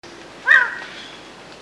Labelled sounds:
Northern Mountain Cacique (Cacicus leucoramphus)
- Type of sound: call
- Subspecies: leucoramphus
- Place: Huiquilla (ACP) - Amazonas, Peru
- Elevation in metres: 2500